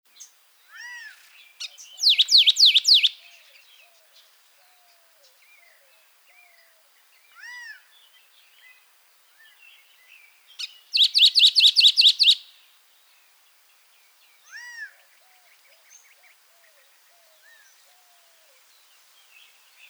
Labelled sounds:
Canyon Towhee (Melozone fusca)
- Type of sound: song
- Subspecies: mesoleuca
- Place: Portal, Arizona, United States
- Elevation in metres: 1400
- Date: 2010-06-12 08:03
- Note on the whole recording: some wind gusts